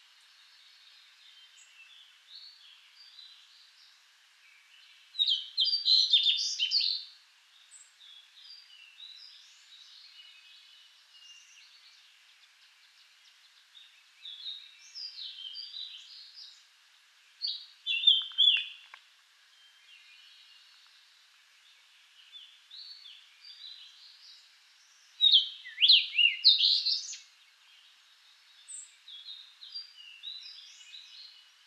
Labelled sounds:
Slate-colored Fox Sparrow (Passerella schistacea)